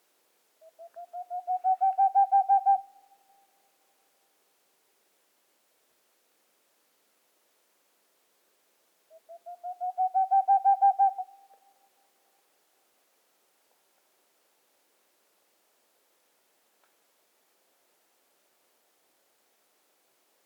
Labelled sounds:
Boreal Owl (Aegolius funereus)
- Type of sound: song
- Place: Stolowe Mts. NP, Gmina Szczytna (near Szczytna), Powiat kłodzki, Województwo dolnośląskie, Poland
- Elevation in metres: 700
- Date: 2020-04-01 19:30